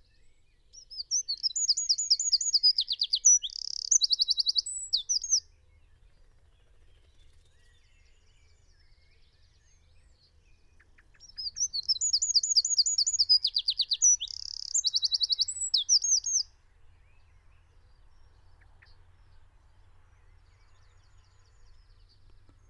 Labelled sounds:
Eurasian Wren (Troglodytes troglodytes)
- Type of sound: song